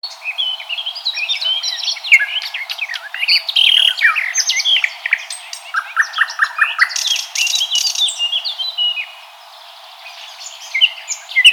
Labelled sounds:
Thrush Nightingale (Luscinia luscinia)
- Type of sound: song
- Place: Cheboksary, gorod Cheboksary, Республика Чувашская - Чувашия, Russian Federation
- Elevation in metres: 190
- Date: 2016-05-14 08:30